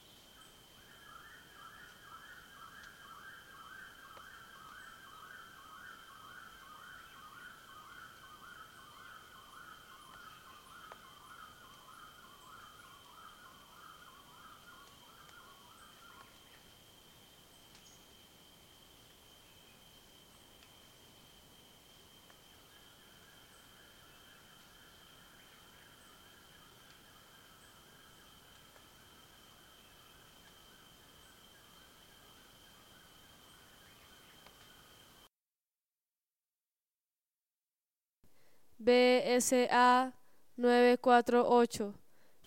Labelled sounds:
Gorgeted Wood Quail (Odontophorus strophium)
- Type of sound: song
- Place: PNN Alto Guanentá-Reserva Cachalú, Encino, Santander, Colombia
- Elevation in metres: 2000